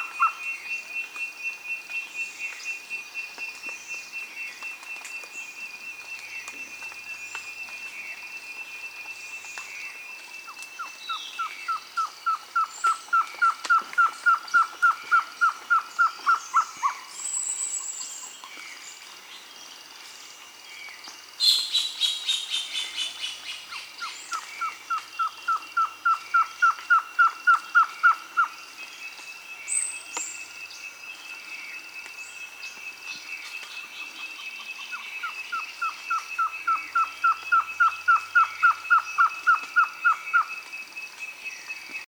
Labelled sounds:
Surucua Trogon (Trogon surrucura)
- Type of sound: song